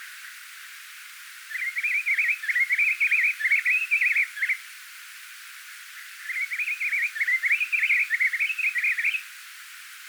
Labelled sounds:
East Coast Akalat (Sheppardia gunningi)
- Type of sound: song